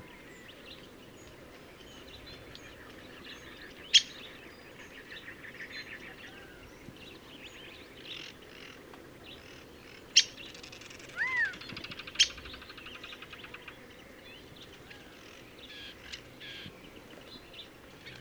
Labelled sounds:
Ladder-backed Woodpecker (Dryobates scalaris)
- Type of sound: call